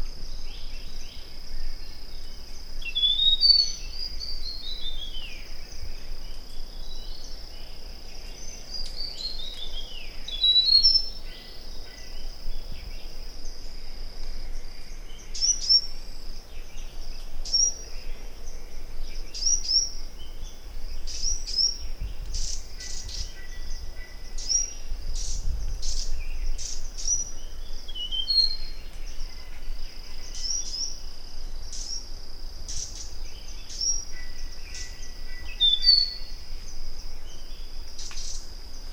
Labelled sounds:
Yellow-bellied Warbler (Abroscopus superciliaris)
- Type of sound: song